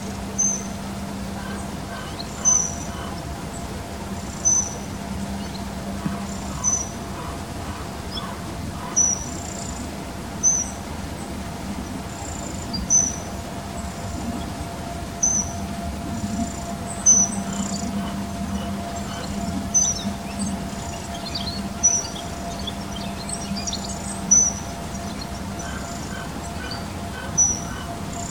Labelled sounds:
Dunnock (Prunella modularis)
- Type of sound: call
- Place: Bydgoszcz, Bydgoszcz, Kuyavian-Pomeranian Voivodeship, Poland
- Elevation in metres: 30
- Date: 2023-11-11 13:30